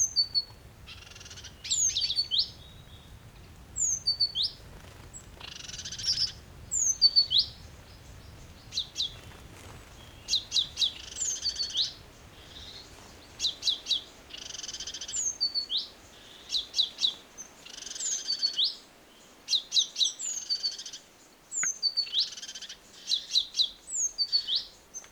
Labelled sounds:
Great Tit (Parus major)
- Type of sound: call